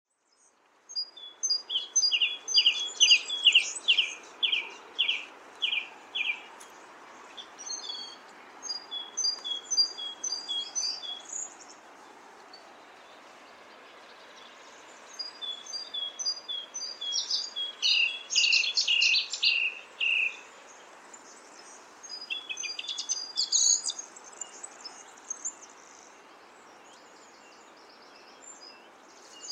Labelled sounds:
Song Thrush (Turdus philomelos)
- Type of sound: song
- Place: Estuário do Âncora, Caminha, Viana do Castelo, Portugal
- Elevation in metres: 0
- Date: 2024-04-12 14:13